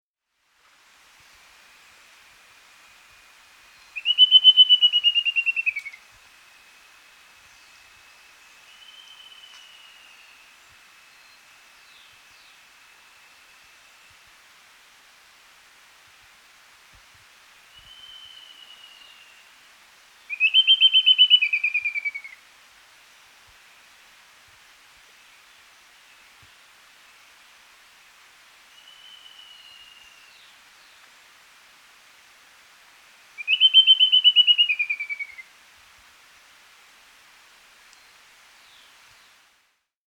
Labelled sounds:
Slaty-crowned Antpitta (Grallaricula nana)
- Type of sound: song
- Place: R.N. Rio Blanco, Caldas, Colombia
- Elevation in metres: 2600
- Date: 2009-12-29 15:30